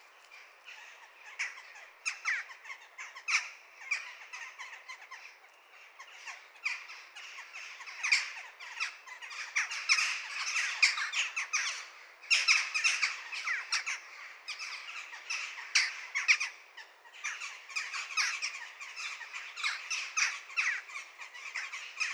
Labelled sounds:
Western Jackdaw (Coloeus monedula)
- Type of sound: call